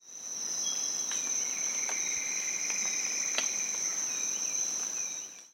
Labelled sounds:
Cinnamon-throated Woodcreeper (Dendrexetastes rufigula)
- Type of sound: song
- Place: Porto Alegre camp -- Biological Dynamics of Forest Fragments Project, Brazil
- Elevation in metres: 150
- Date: 2018-07-07 06:07